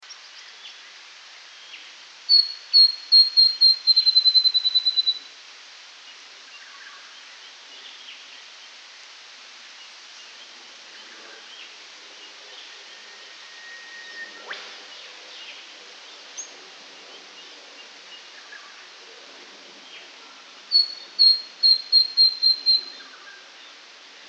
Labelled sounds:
Eastern Spinebill (Acanthorhynchus tenuirostris)
- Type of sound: song
- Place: Dharug National Park, NSW, Australia
- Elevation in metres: 220
- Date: 1992-11-26 08:25